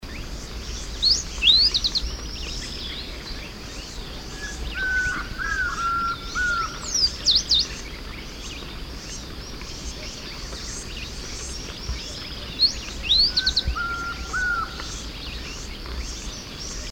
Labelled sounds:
Yellow-breasted Brushfinch (Atlapetes latinuchus)
- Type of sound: song
- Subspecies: comptus
- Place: Loja: Celica mts.: w-slope between Celica and Guachanamá, Ecuador
- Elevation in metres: 2450
- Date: 1991-04-13 06:15